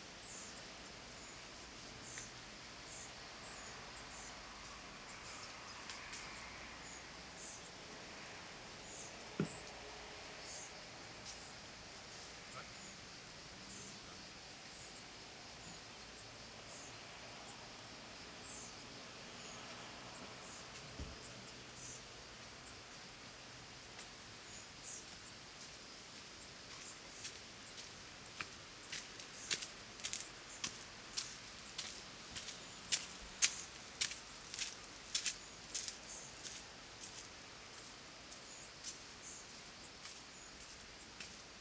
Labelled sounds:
Mediterranean Flycatcher (Muscicapa tyrrhenica)
- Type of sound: call